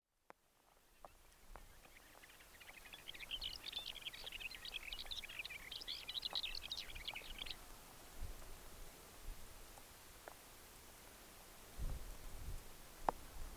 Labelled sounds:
Booted Warbler (Iduna caligata)
- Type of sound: song
- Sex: male
- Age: adult
- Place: Korgalzhyn region, Akmola, Kazakhstan
- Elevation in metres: 320
- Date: 2022-07-09 06:00
- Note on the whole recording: One of several birds in vegetated roadside near junction to Zhumhai; singing quieltly but quite freely during rather cool dawn, with some breeze. This bird has quite large territory, regularly moving around the recordist, readily hopping on clods of earth as well as low vegetation and even sometimes singing in flight. High pass filter at 1000Hz/6db applied to reduce wind hum. Location approximate